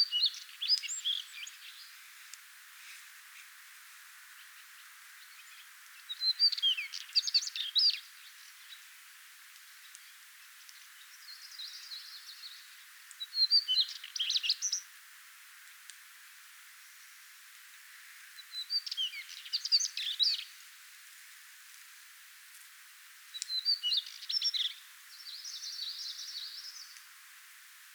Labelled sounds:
Daurian Redstart (Phoenicurus auroreus)
- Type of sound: song